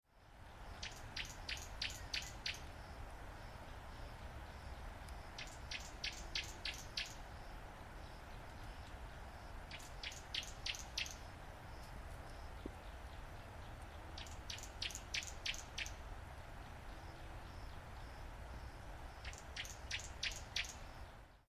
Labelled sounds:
Grey-backed Camaroptera (Camaroptera brevicaudata)
- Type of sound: song
- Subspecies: aschani
- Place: Maruri, Nairobi, Kenya
- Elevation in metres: 1800
- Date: 2008-04-30 07:40